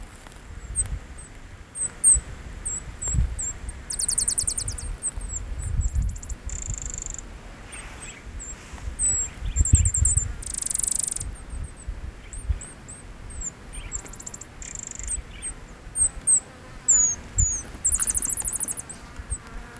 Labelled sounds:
Short-tailed Grasswren (Amytornis merrotsyi)
- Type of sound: song
- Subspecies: pedleri
- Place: Mount Ive, Mount Ive Station, South Australia, Australia
- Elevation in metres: 280
- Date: 2017-10-01 17:00